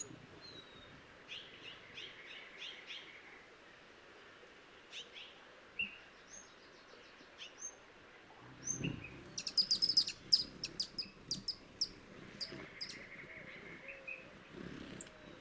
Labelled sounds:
Blue-throated Mountaingem (Lampornis clemenciae)